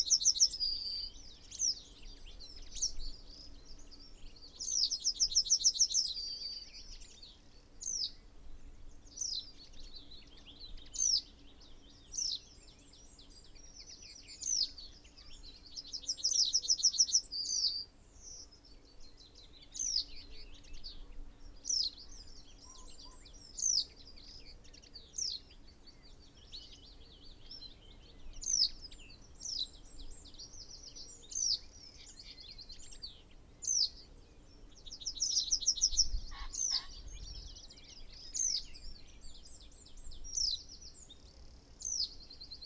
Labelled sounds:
Western Yellow Wagtail (Motacilla flava)
- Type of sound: call, flight call, song
- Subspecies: flavissima
- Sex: male
- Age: adult
- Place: Ryedale District (near Helperthorpe), North Yorkshire, England, United Kingdom
- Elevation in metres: 80
- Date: 2010-04-26 07:22
- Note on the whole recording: Yellow wagtail call ... song ... dpa 4060s to Zoom H5 ... not filtered ... background noise ... taken from extended recording ... mics clipped to twigs